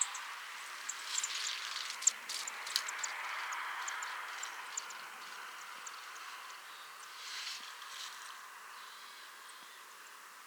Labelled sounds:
Cirl Bunting (Emberiza cirlus)
- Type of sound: flight call